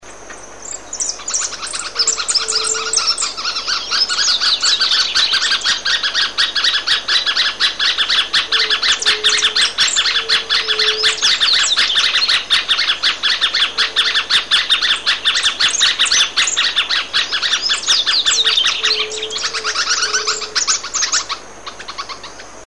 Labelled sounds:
Rufous-fronted Thornbird (Phacellodomus rufifrons)
- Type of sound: song
- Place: Entre Rios, Paraiso del Tordo, Tarija, Bolivia
- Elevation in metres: 1150
- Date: 2004-02-24 12:31